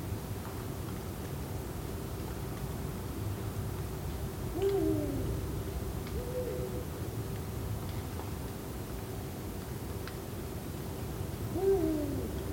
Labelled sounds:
Eurasian Eagle-Owl (Bubo bubo)
- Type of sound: song